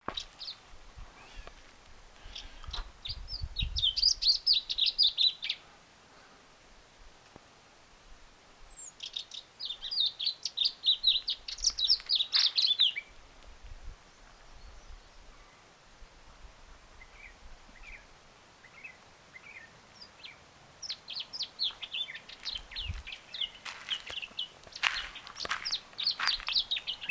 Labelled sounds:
Orange River White-eye (Zosterops pallidus)
- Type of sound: call, imitation
- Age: adult
- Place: Bankfontein campsite, Luckhof, Free State, South Africa
- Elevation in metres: 1200
- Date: 2022-08-23 17:00